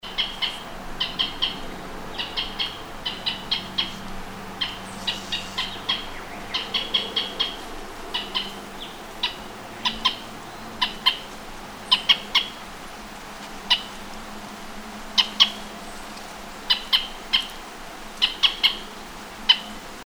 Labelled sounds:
Pinto's Spinetail (Synallaxis infuscata)
- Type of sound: canto
- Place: Mata do Pau Ferro, Areia-PB, Paraíba, Brazil
- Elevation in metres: 525
- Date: 2014-09-26 09:10
- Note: perch-height:2-3m; distance to observer:5-10m; habitat:Mata Atlântica; recorder:Sony PCM-M10; microphone:Sennheiser ME-066; volume setting:??; weather:Ensolarado